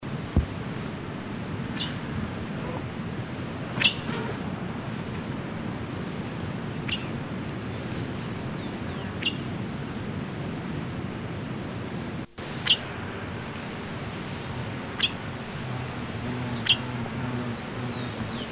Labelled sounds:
Red Tanager (Piranga flava)
- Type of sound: call
- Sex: male
- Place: Chuquisaca: Cerro Palmarcito, Bolivia
- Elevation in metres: 2250
- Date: 1995-03-18
- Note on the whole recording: Same individual as XC19962